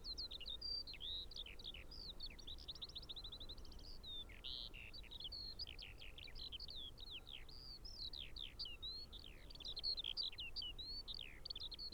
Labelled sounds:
Eurasian Skylark (Alauda arvensis)
- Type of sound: song